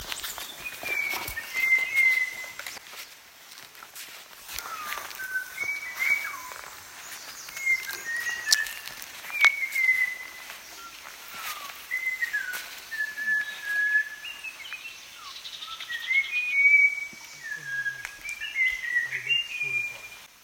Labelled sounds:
Malabar Whistling Thrush (Myophonus horsfieldii)
- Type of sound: song
- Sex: male
- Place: Ganjem, North Goa, Goa, India
- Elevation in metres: 190
- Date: 2020-01-14 10:00